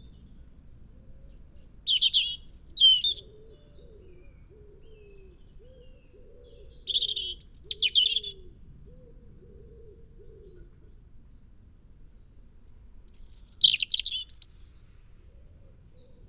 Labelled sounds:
European Robin (Erithacus rubecula)
- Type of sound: song